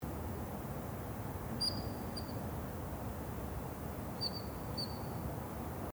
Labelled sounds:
Eurasian Coot (Fulica atra)
- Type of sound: call, flight call, nocturnal flight call
- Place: Driel, Ausemsstraat (near Driel), Overbetuwe, Gelderland, Netherlands
- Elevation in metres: 10
- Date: 2021-04-02 22:45